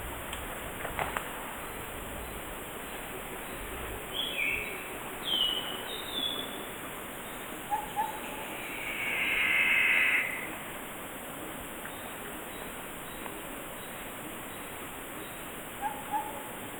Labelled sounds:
Black-fronted Bushshrike (Chlorophoneus nigrifrons)
- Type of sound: song